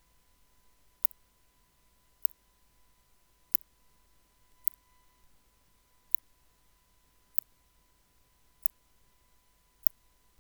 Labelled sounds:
Long-tailed Speckled Bush-cricket (Leptophyes laticauda)